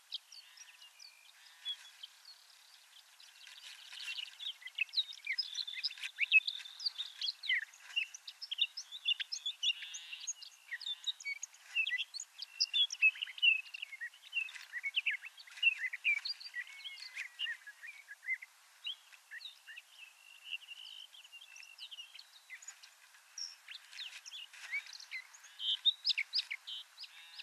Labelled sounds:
Sage Thrasher (Oreoscoptes montanus)
- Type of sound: song